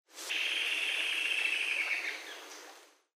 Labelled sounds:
Straight-billed Woodcreeper (Dendroplex picus)
- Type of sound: song
- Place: La Pedregoza, Puerto Carreño, Vichada, Colombia
- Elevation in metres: 60
- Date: 2013-01-09 08:28